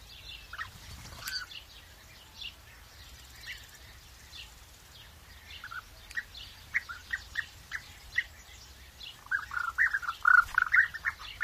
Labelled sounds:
European Bee-eater (Merops apiaster)